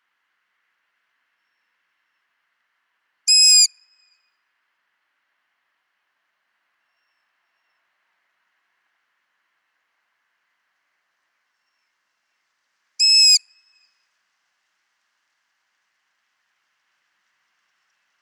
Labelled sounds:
Long-eared Owl (Asio otus)
- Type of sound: begging call